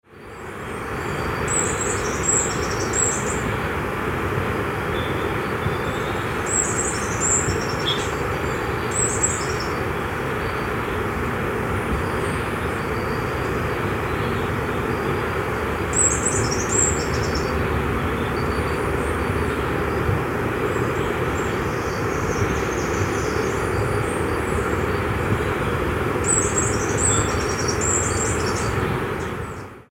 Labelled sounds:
Andean Emerald (Uranomitra franciae)
- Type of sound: song?
- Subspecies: viridiceps
- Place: Pichincha: ridge between Río Mindo and Río Nambillo, 3 km SE Mindo, Ecuador
- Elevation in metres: 1620
- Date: 1997-07-29 08:20